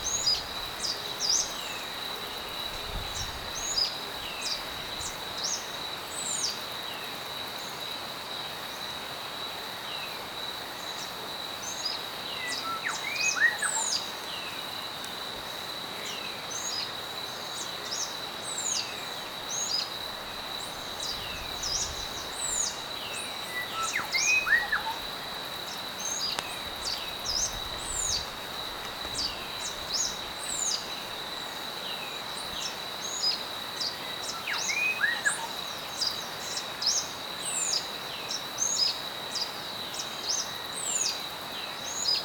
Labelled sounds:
White-naped Brushfinch (Atlapetes albinucha)
- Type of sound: dawn song